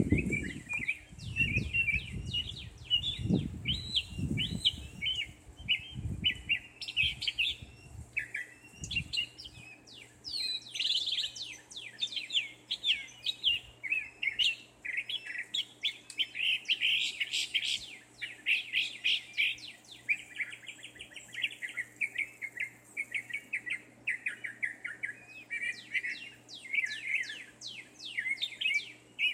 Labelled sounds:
Northern Mockingbird (Mimus polyglottos)
- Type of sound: song
- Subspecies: polyglottos
- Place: Avon Park Air Force Range, Avon Park, Polk County, Florida, United States
- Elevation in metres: 20
- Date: 2017-02-12 11:00